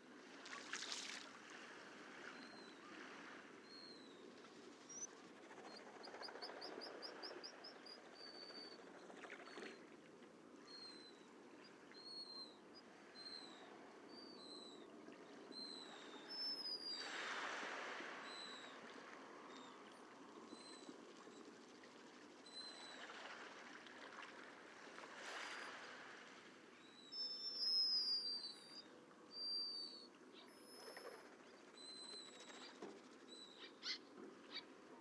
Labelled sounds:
Black Guillemot (Cepphus grylle)
- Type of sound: call, display
- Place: Wicklow, Wicklow, County Wicklow, Ireland
- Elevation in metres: 10
- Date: 2022-05-03 07:30